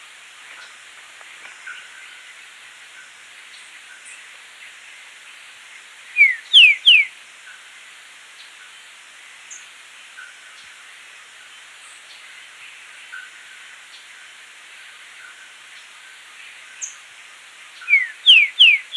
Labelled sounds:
Green-winged Saltator (Saltator similis)